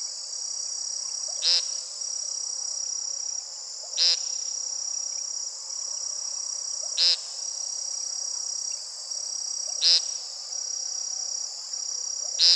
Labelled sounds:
American Woodcock (Scolopax minor)
- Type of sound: song